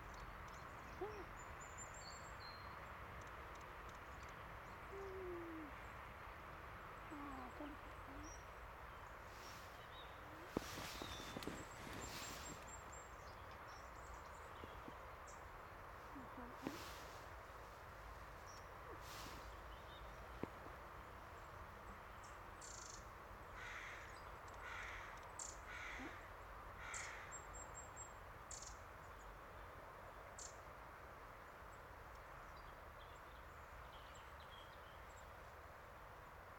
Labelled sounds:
Common Firecrest (Regulus ignicapilla)
- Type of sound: call